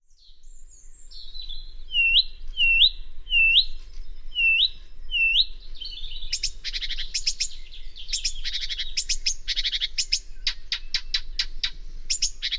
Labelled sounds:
Blyth's Reed Warbler (Acrocephalus dumetorum)
- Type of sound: song
- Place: Jönköping, Jönköpings län, Sweden
- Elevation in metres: 150
- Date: 2020-06-16 02:30